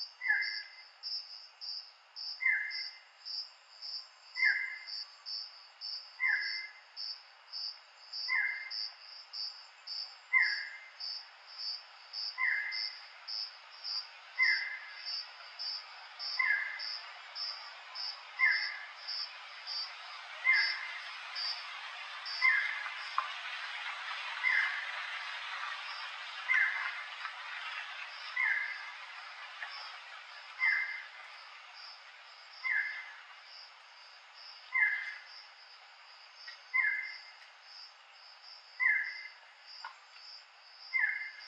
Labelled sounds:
Barred Forest Falcon (Micrastur ruficollis)
- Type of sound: call